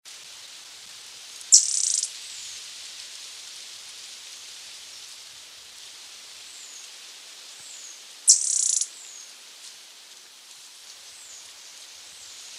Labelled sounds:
Cinnamon Flycatcher (Pyrrhomyias cinnamomeus)
- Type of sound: song
- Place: Locotal, La Siberia, Santa Cruz, Bolivia
- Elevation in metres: 2500
- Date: 2021-02-21 15:22
- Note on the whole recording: DCB 825-14b